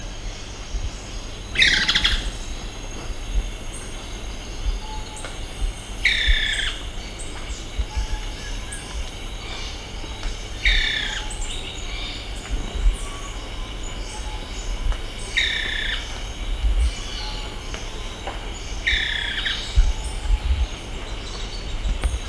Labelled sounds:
Collared Trogon (Trogon collaris)
- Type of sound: call
- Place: Bilsa Research Station, Ecuador
- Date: 2002-09-07 11:30
- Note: Perch height 4 m. Distance to mike: 15 m. female calls. Habitat: Evergreen foothill forest. Ref: EC04B167